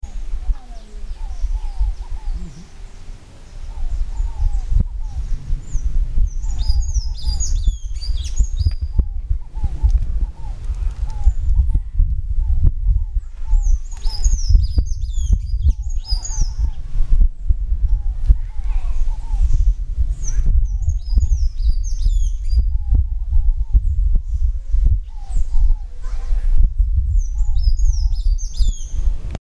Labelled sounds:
Sayaca Tanager (Thraupis sayaca)
- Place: Iporá, State of Goiás, Brazil
- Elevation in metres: 650
- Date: 2012-03-11 12:29
- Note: Recorded in Associação Atlética do Banco do Brasil, AABB